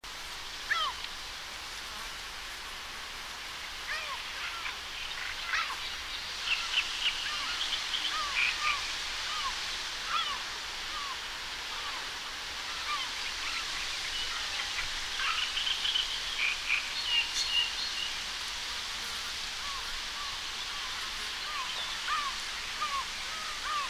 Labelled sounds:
Caspian Gull (Larus cachinnans)
- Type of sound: call, flight call
- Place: Gmina Stary Brus (near Nowiny), Włodawa County, Lublin Voivodeship, Poland
- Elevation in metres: 170
- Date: 2014-06-29 16:00
- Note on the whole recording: Adult with near adult chasing each another for some kind of food